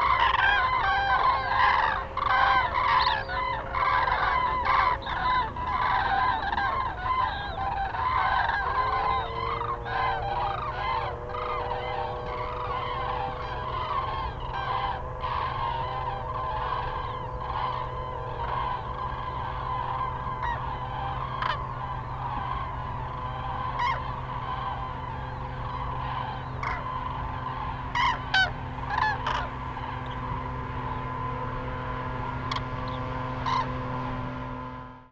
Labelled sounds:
Common Crane (Grus grus)
- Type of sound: flight call